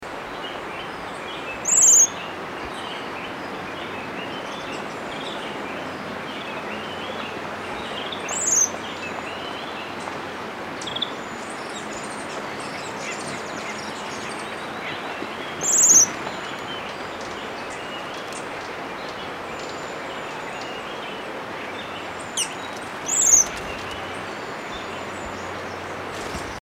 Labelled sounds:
Sooty Thrush (Turdus nigrescens)
- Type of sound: call
- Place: Copey District, Dota, San José, Costa Rica
- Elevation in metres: 2600
- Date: 2019-07-24 06:30